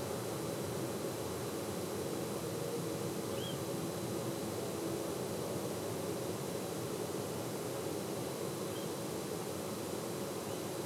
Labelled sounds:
Tawny Owl (Strix aluco)
- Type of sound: call